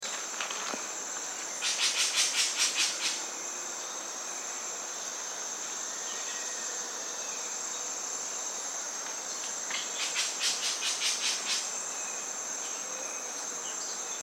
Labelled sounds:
Black-cheeked Ant Tanager (Habia atrimaxillaris)
- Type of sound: call
- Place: Puntarenas, Costa Rica
- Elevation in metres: 260
- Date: 2012-08-18 08:30